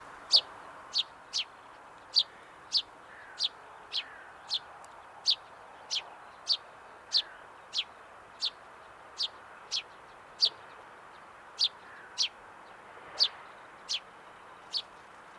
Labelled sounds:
Eurasian Tree Sparrow (Passer montanus)
- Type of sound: call, song
- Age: adult
- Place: Biel Benken BL, Stöckmatten (near Biel-Benken), Arlesheim District, Basel-Landschaft, Switzerland
- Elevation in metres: 320
- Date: 2022-03-09 08:15
- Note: bird "singing" on a tree with its probable nest hole